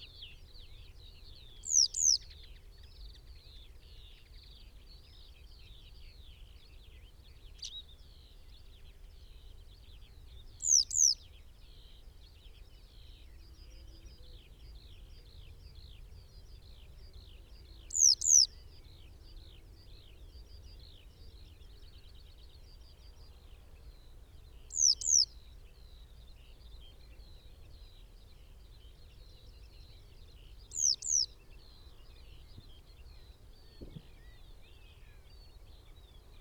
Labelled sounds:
Western Yellow Wagtail (Motacilla flava)